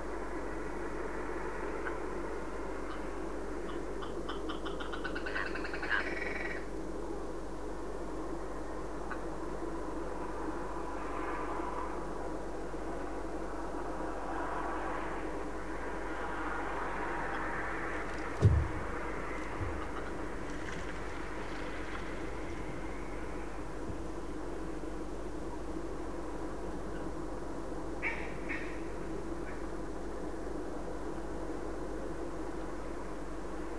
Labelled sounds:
Willow Ptarmigan (Lagopus lagopus)
- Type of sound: song